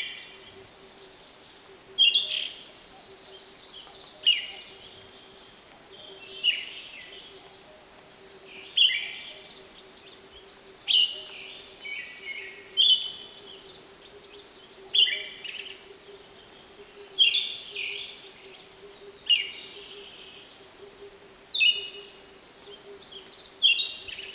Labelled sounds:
Siberian Thrush (Geokichla sibirica)
- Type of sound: song